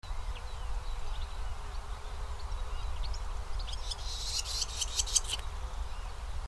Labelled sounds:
Barn Swallow (Hirundo rustica)
- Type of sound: call
- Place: espartinas, sevilla, andalucía, Spain
- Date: 2017-02-26
- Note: Grabado en un olivar avandonado cerca de otro que sí se trabaja